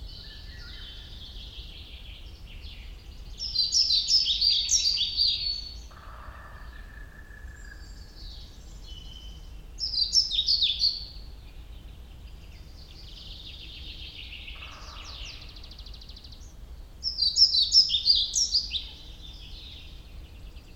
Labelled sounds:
European Pied Flycatcher (Ficedula hypoleuca)
- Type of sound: song